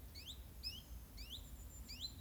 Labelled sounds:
Common Chiffchaff (Phylloscopus collybita)
- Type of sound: call
- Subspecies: collybita
- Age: adult
- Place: Ketton, Rutland, England, United Kingdom
- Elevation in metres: 80
- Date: 2024-04-04 15:00
- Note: Calls from two birds; second call of this series the variant, rest given by second bird